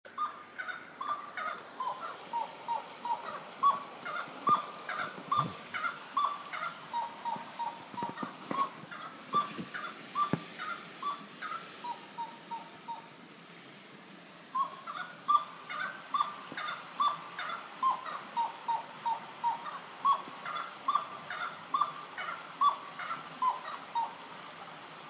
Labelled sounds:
Grey-cowled Wood Rail (Aramides cajaneus)
- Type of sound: song
- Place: Cali, Valle del Cauca, Colombia
- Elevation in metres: 1100
- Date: 2016-04-05 03:30